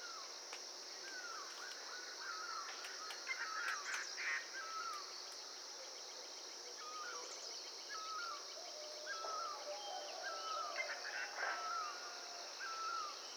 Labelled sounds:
Grey Treepie (Dendrocitta formosae)
- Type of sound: call